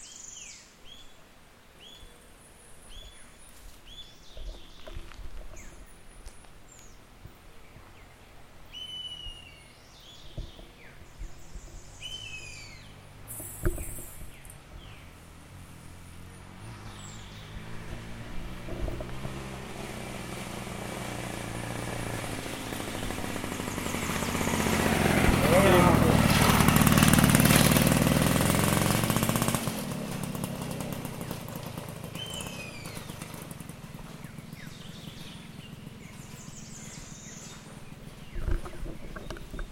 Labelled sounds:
Grey-lined Hawk (Buteo nitidus)
- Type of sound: song